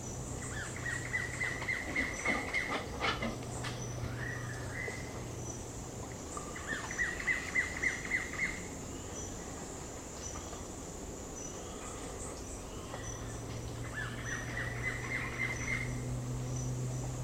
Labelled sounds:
Buff-breasted Paradise Kingfisher (Tanysiptera sylvia)
- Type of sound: call